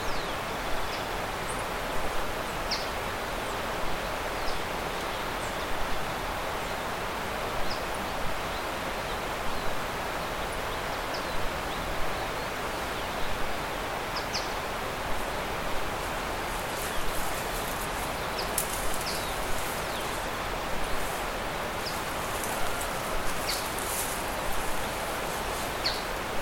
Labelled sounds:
Ash-colored Tapaculo (Myornis senilis)
- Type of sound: song
- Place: Reserva Guaquira, Vereda Pueblo Nuevo, Ubaque, Cundinamarca, Colombia
- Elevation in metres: 2800
- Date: 2017-03-19 07:30
- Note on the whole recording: One male was heard on forest interior of high andean forest in a Weimania sp dominated forest. The individual probably was foraging at undergrowth. Recording distance was 20 meters. The cut was amplified ( 6 db)